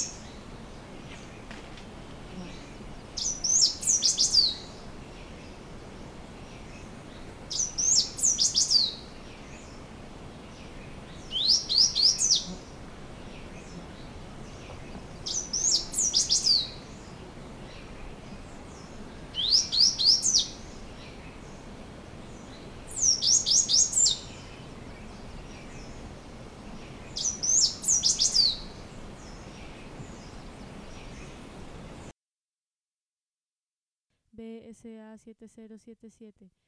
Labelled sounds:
Dusky-headed Brushfinch (Atlapetes fuscoolivaceus)
- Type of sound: song